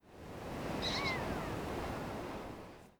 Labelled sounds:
Long-legged Buzzard (Buteo rufinus)
- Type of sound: flight call
- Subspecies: cirtensis
- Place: Table de Jugurtha, Qalat-As-Sanan, El Kef, Tunisia
- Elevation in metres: 1200
- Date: 2016-02-22 15:05
- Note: Low-pass filtered (3000Hz, 6dB)